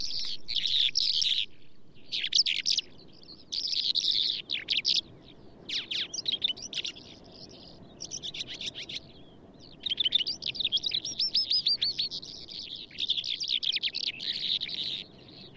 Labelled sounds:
Bimaculated Lark (Melanocorypha bimaculata)
- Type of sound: song
- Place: Forish District, Jizzakh Province, Uzbekistan
- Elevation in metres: 550
- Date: 2006-05-03 11:00